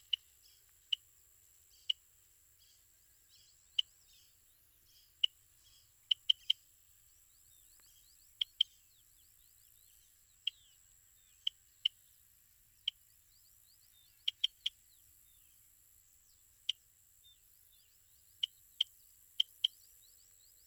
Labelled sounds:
Red-winged Blackbird (Agelaius phoeniceus)
- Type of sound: begging call, call
- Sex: male
- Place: La Odisea, Carmen, Campeche, Mexico
- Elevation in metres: 10
- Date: 2023-08-20 08:58
- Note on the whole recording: tascam DR05 wldtronics mono amplified